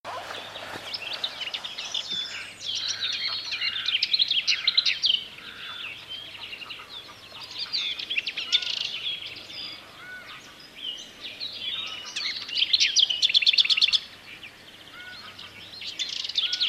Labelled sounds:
Lesser Whitethroat (Curruca curruca)
- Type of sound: song
- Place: Hjälstaviken, Enköping, Sweden
- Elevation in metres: 0
- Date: 2015-05-27 09:00